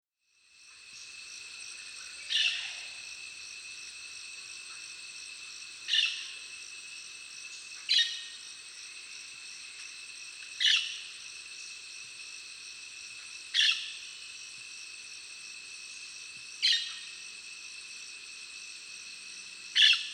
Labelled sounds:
Blue-headed Parrot (Pionus menstruus)
- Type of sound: call
- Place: La Selva biological station, Heredia, Costa Rica
- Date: 2010-03-14 07:50
- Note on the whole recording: (Background: Bright-rumped Attila, Rufous Mourner, Oropendola)